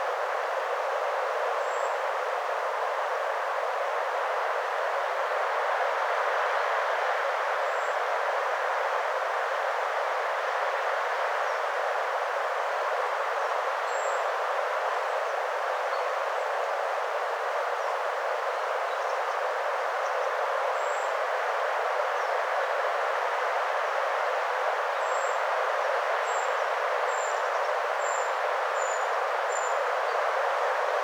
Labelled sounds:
Eurasian Treecreeper (Certhia familiaris)